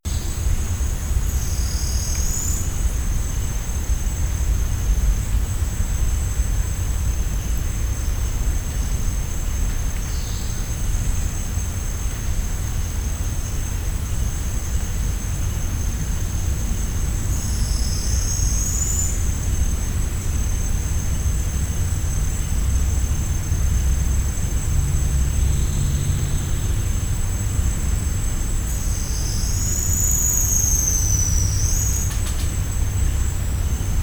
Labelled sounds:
Golden-crowned Spadebill (Platyrinchus coronatus)
- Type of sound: song
- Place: Plantation Road, Panama Province, Panama
- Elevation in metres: 170
- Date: 2017-12-23 08:39
- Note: Three songs, uncut. Probably the same bird as in XC397532. Normalized to -9 dB